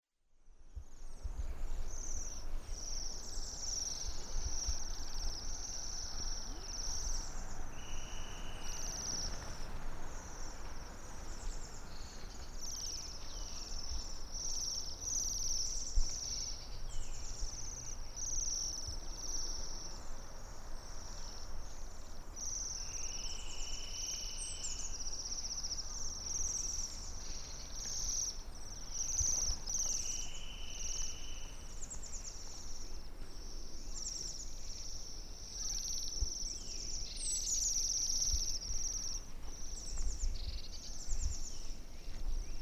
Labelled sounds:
Bohemian Waxwing (Bombycilla garrulus)
- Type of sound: call
- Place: Białowieża, Podlaskie Voivodeship, Poland
- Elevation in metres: 150
- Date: 2017-03-12 09:00
- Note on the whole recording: habitat: park in urban area behaviour: flock of more than 30 birds sitting on the top of a tree